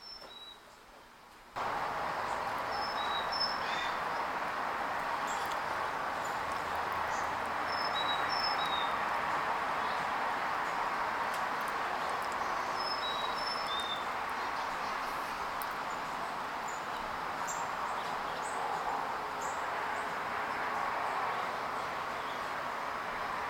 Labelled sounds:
Carolina Chickadee (Poecile carolinensis)